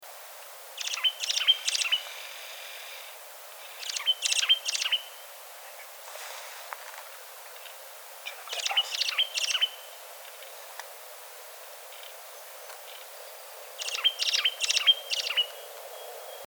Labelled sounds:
Juniper Titmouse (Baeolophus ridgwayi)
- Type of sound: song
- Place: Dinosaur National Monument, Colorado, United States
- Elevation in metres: 1800
- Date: 2007-03-31 11:15
- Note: same bird as XC 15220, 15221, and 15223; these different song types were given from different points on the bird's territory